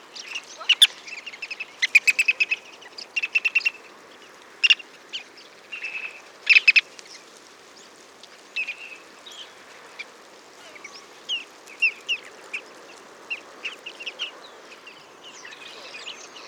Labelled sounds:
Ruddy Turnstone (Arenaria interpres)
- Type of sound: call, flight call
- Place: Île-de-Sein, Finistère, Bretagne, France
- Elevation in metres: 0
- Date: 2020-09-07 08:00